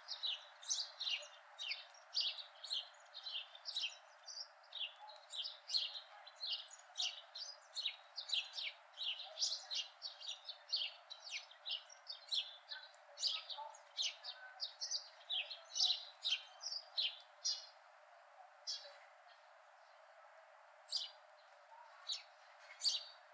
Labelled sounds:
Eurasian Tree Sparrow (Passer montanus)